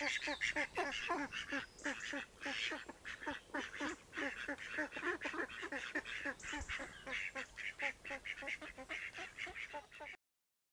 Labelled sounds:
Mallard (Anas platyrhynchos)